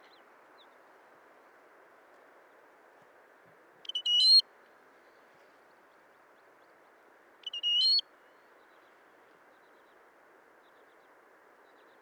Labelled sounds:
American Golden Plover (Pluvialis dominica)
- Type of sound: alarm call